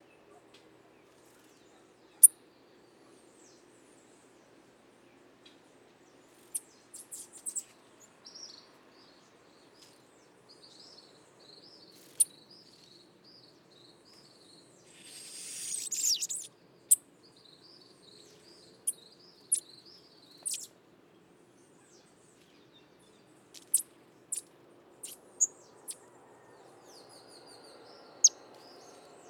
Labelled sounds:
Bananaquit (Coereba flaveola)
- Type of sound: call
- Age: adult
- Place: Castries, St Lucia
- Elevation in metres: 20
- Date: 1998-03-03 10:00
- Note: close-up calls next to nest